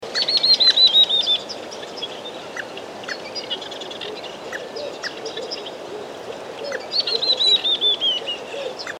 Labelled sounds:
Spectacled Weaver (Ploceus ocularis)
- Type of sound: call
- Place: Chiredzi, Masvingo Province, Zimbabwe
- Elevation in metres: 300
- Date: 2019-12-05 17:00